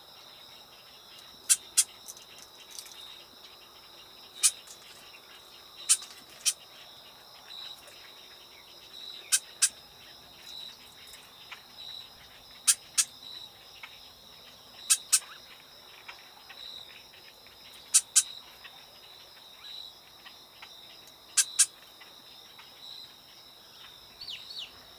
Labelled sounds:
Marsh Wren (Cistothorus palustris)
- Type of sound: call